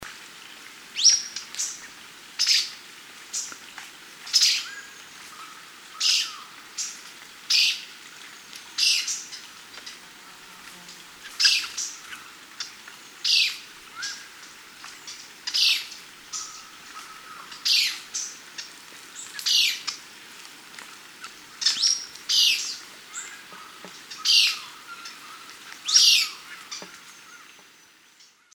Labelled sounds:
Scalloped Woodcreeper (Lepidocolaptes falcinellus)
- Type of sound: call
- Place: Parque Estadual Intervales. Barra Grande, Brazil
- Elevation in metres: 800
- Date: 2002-08-12 09:52
- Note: Secondary forest edge